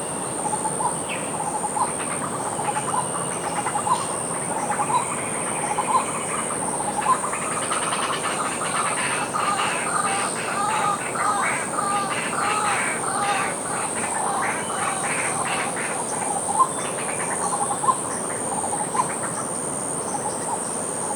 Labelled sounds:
White-breasted Waterhen (Amaurornis phoenicurus)
- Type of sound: song